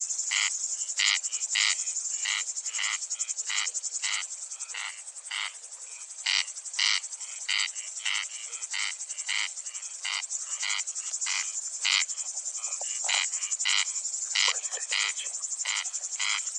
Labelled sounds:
Corn Crake (Crex crex)
- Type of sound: song
- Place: Gmina Białowieża (near Białowieża), hajnowski, podlaskie, Poland
- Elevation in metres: 170
- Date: 2016-07-20 22:30